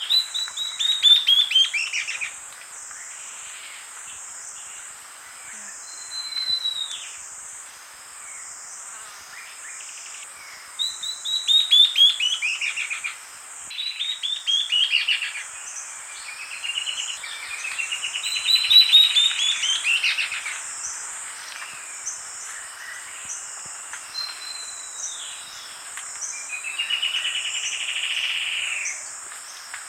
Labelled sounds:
Southern Chestnut-tailed Antbird (Sciaphylax hemimelaena)
- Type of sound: song
- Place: Manu Amazonia Lodge, Cuzco, Peru
- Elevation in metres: 200
- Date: 1995-06-29 10:00
- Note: ID certainty 100%. (Archiv. tape 29 side A track 30 seq. A)